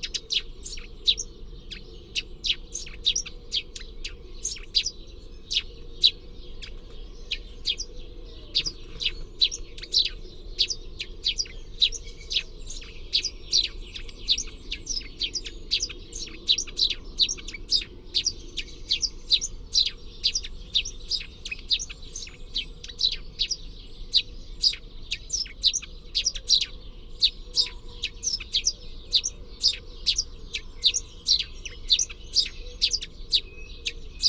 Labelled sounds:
Eurasian Tree Sparrow (Passer montanus)
- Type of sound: call